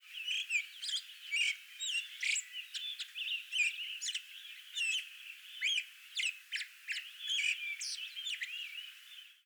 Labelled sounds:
Austral Thrush (Turdus falcklandii)
- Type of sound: song
- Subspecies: magellanicus
- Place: Plaza Panama, Vitacura, Santiago, Región Metropolitana, Chile
- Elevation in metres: 750
- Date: 2017-01-23 07:00